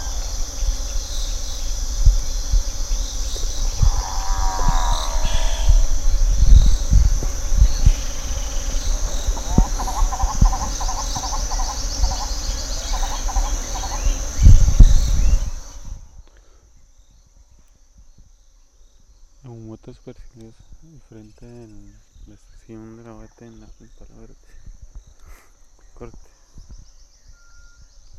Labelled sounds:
Turquoise-browed Motmot (Eumomota superciliosa)
- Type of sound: song